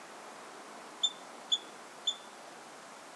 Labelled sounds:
Little Grebe (Tachybaptus ruficollis)
- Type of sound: flight call, nocturnal flight call
- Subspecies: ruficollis
- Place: Knott End-on-Sea, Fylde, Lancashire, England, United Kingdom
- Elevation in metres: 0
- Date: 2017-05-09 23:01